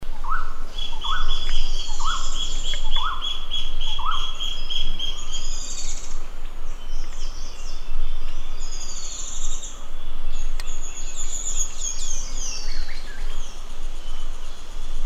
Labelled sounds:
Himalayan Cutia (Cutia nipalensis)
- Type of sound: song
- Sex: male
- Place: Eaglenest Wildlife Sanctuary, Arunachal Pradesh, India
- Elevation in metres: 1300
- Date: 2011-04-21 13:30